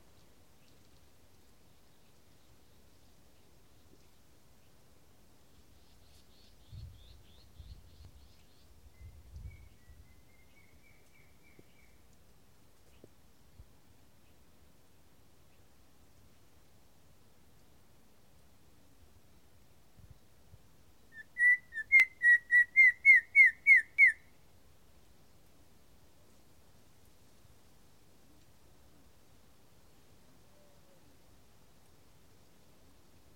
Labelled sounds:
White-browed Antpitta (Hylopezus ochroleucus)
- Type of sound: song